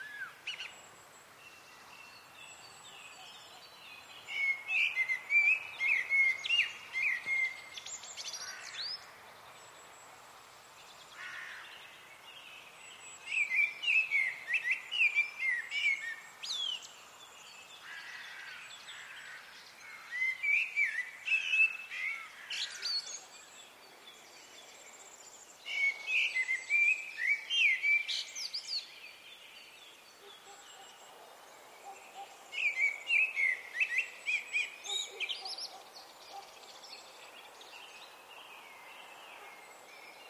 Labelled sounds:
Common Blackbird (Turdus merula)
- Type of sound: song